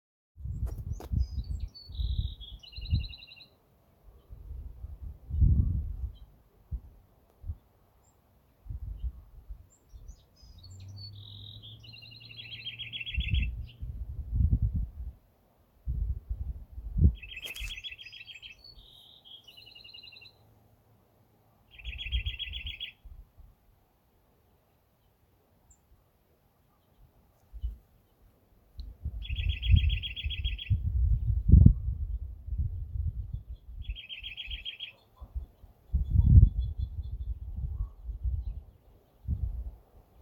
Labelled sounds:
Juniper Titmouse (Baeolophus ridgwayi)
- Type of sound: song
- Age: adult
- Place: Santa Fe, Santa Fe County, New Mexico, United States
- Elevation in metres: 2000
- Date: 2021-03-29 14:14
- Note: Recording is not modified. There is a small amount of wind noise. Titmouse was at the top of a Pinus edulis in a residential neighborhood. Recording starts with spotted towhee. The spotted towhee and the juniper titmouse then overlap, and the titmouse is singing alone in the last part